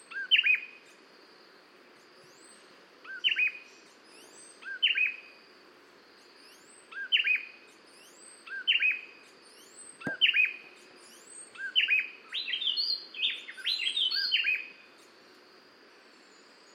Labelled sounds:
Grey-breasted Wood Wren (Henicorhina leucophrys)
- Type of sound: song